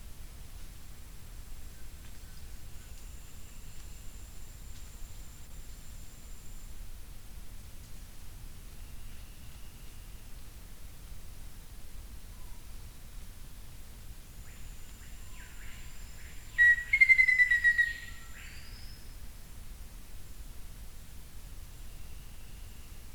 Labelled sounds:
Black-faced Antthrush (Formicarius analis)
- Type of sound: song